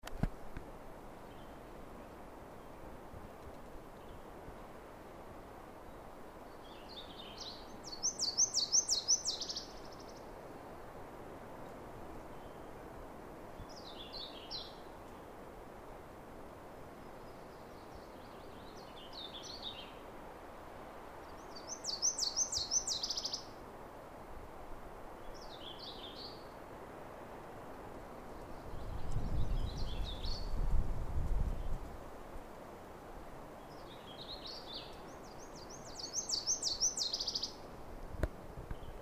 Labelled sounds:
Nashville Warbler (Leiothlypis ruficapilla)
- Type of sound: song
- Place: Brown's Ravine, Butte County, California, United States
- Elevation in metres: 1067
- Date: 2010-06-16 08:07
- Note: Black Oak trees in this area provide this warbler with suitable habitat